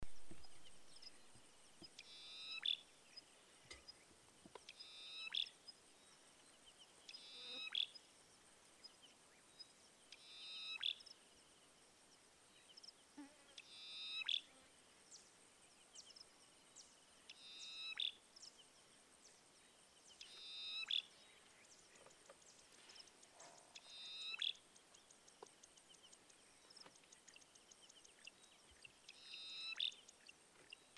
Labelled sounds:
Croaking Cisticola (Cisticola natalensis)
- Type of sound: song
- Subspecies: strangei
- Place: Murchison Falls National Park, Acholl District, Uganda
- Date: 2010-06-19 18:13
- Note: bird seen; location and altitude approximate